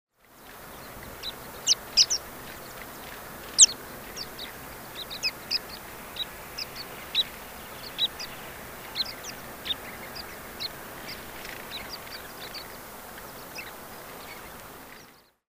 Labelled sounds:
Buff-bellied Pipit (Anthus rubescens)
- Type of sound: flight call
- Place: Dell City and agriculture area, Hudspeth County, Texas, United States
- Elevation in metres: 1100
- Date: 2017-12-21 09:36